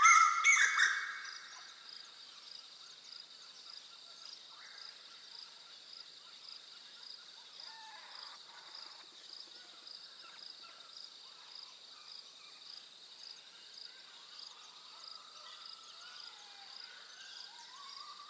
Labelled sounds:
Pacific Koel (Eudynamys orientalis)